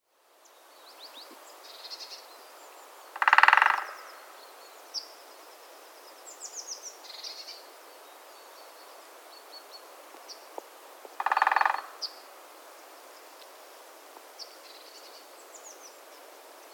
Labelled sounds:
Great Spotted Woodpecker (Dendrocopos major)
- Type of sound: drumming
- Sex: male
- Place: Ruotila, Kouvola, Kymenlaakso, Finland
- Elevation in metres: 40
- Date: 2020-02-28 10:20